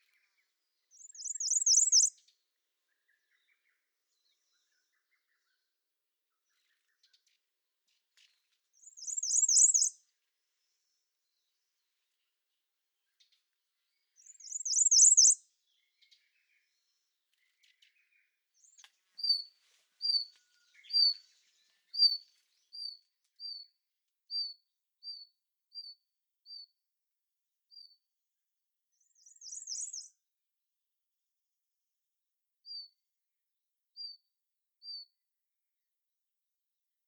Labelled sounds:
Ijima's Leaf Warbler (Phylloscopus ijimae)